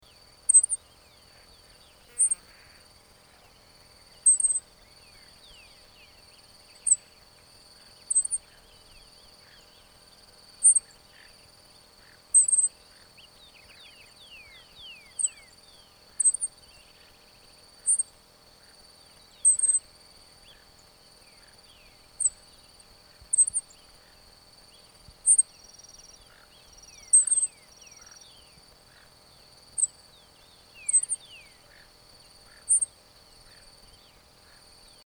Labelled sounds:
Black-masked Finch (Coryphaspiza melanotis)
- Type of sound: call
- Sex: male
- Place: Andrelândia, Minas Gerais, Brazil
- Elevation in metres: 950
- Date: 2013-10-10 06:59